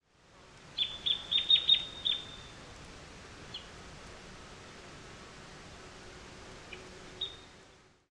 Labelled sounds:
Parrot Crossbill (Loxia pytyopsittacus)
- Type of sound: flight call
- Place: Kåddis, Umeå, Västerbottens län, Sweden
- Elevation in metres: 60
- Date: 2023-07-30 06:00
- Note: SNR 34dB (ISO/ITU). Call type N21